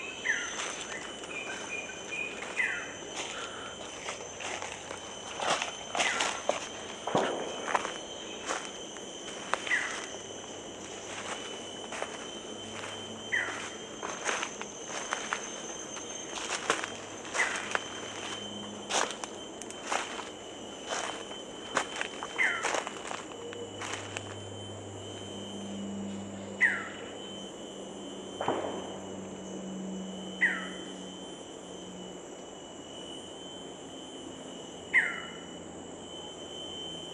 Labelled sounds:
Greater Racket-tailed Drongo (Dicrurus paradiseus)